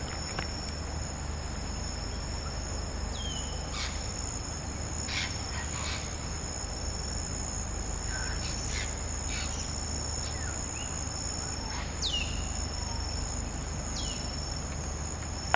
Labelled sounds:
Grey Parrot (Psittacus erithacus)
- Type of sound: call
- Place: Sempaka Remnant Forest Malabo, Equatorial Guinea
- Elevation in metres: 60
- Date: 2016-10-26 16:30